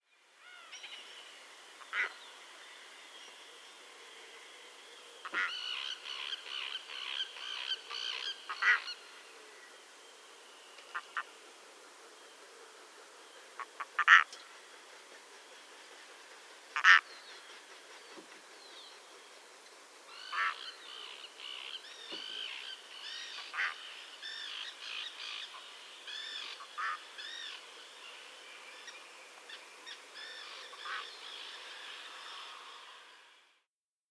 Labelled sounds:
Red-throated Loon (Gavia stellata)
- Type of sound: flight call
- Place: Hällögern; Västerbotten, Sweden
- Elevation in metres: 0
- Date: 2020-07-21 03:30